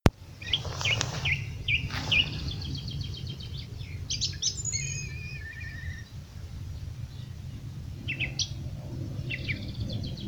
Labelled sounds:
Song Thrush (Turdus philomelos)
- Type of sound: song
- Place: Soto del Real - Reserva de la biosfera Cuencas altas de los ríos Manzanares, Lozoya y Guadarrama, Spain
- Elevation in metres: 900
- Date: 2019-04-15 10:23
- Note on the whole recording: Pequeño bosque clareado de arroyo, junto a pastos. Robles, Quejigos, Rosal silvestre, Majuelo en un día Semi-nublado a 13º. Grabación integra